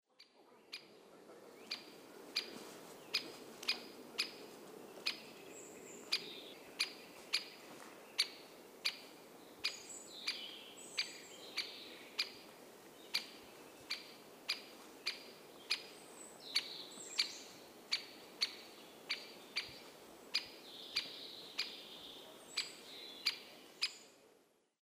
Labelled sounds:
Great Spotted Woodpecker (Dendrocopos major)
- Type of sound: song
- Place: Białowieża Forest (near Kamieniuki), Brest Region, Belarus
- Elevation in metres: 160
- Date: 2016-04-01 17:00
- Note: habitat: Euro-Siberian steppic woods with Quercus spp